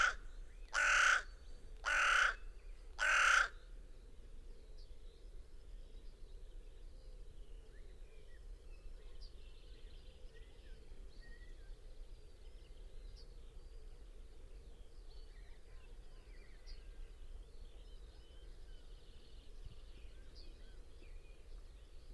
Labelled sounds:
Carrion Crow (Corvus corone)
- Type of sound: call
- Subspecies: corone
- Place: Ryedale District (near Helperthorpe), North Yorkshire, England, United Kingdom
- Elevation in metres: 80
- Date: 2018-04-08 05:16